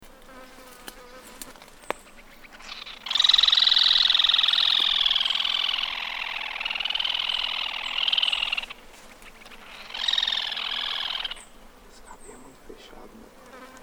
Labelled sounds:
Rufous-sided Crake (Laterallus melanophaius)
- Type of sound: canto
- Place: Parque das Trilhas, Guaramiranga-CE, Ceará, Brazil
- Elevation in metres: 880
- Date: 2016-06-18 12:20
- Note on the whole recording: remarks:Será que são 2 indivíduos?; habitat:Mata Úmida; recorder:Sony PCM-M10; microphone:Sennheiser ME-066; volume setting:5.; weather:Ensolarado